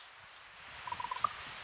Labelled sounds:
Northern Raven (Corvus corax)
- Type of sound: call, song
- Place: Tucson, Pima County, Arizona, United States
- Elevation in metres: 800
- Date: 2017-04-08 18:00
- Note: I captured this twice. Weather warm and breezy, sunny. Sonoran Desert vegetation: chaparral, saguaro cactus, palo verde trees, mesquite, brittlebush. This was in a recording of the most common calls of the Northern Raven, and I observed no other birds at the time. I am checking to see if anyone else picked up this call, but if not, I am very glad I did!